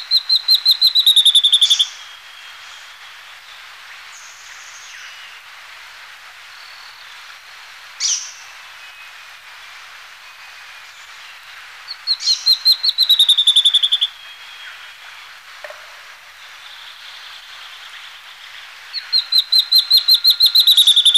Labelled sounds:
Rufous-faced Antbird (Myrmelastes rufifacies)
- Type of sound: song